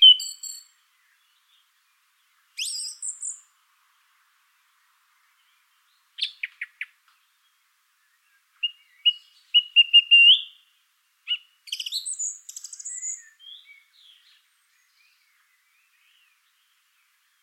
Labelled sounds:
Song Thrush (Turdus philomelos)
- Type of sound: song